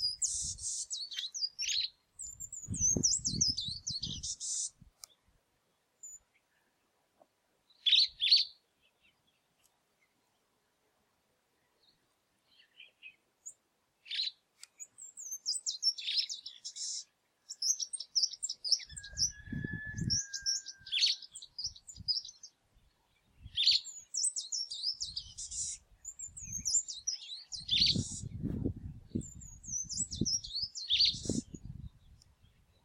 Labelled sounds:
Fairy Flycatcher (Stenostira scita)
- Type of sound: song